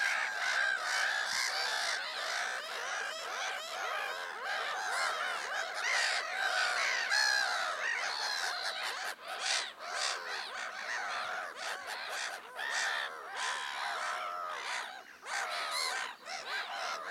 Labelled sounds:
Black-headed Gull (Chroicocephalus ridibundus)
- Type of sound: call